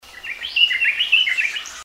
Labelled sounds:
Common Bulbul (Pycnonotus barbatus)
- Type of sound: song
- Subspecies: gabonensis
- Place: Mankon Sacred Forest, Mankon, Cameroon
- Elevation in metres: 1300
- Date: 2012-04-03